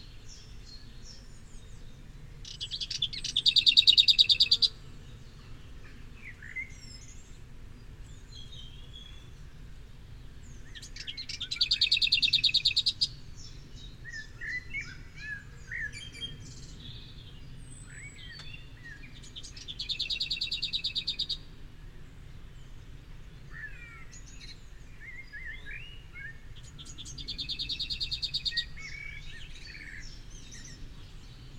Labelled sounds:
Lesser Whitethroat (Curruca curruca)
- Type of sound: song